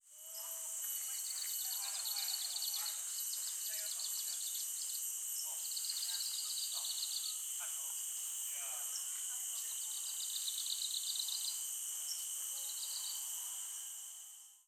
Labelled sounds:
Arctic Warbler (Phylloscopus borealis)
- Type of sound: song
- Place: Chek Jawa, Pulau Ubin, Singapore
- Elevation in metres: 20
- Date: 2023-04-23 10:00